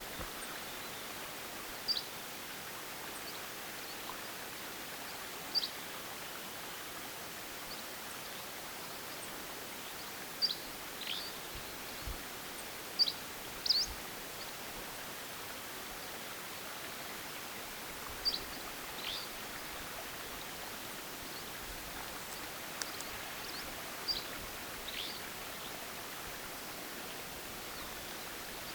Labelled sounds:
American Dusky Flycatcher (Empidonax oberholseri)
- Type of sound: song
- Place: Bear Canyon, Pryor Mountains, Carbon County, Montana, United States
- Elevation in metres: 1600
- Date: 2017-05-20 09:03